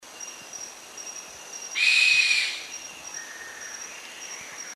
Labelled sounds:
Yellow-throated Woodpecker (Piculus flavigula)
- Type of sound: call
- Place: Estação Ecológica de Murici, Murici, Alagoas, Brazil
- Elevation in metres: 540
- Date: 2007-04-17 16:35
- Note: DCB 576-14